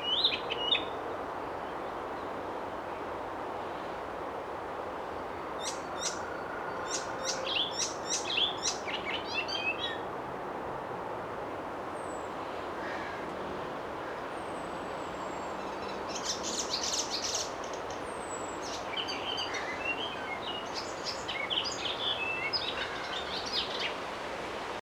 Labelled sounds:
Icterine Warbler (Hippolais icterina)
- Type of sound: song